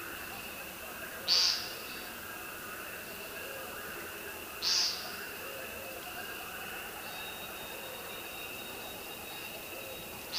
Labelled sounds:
American Woodcock (Scolopax minor)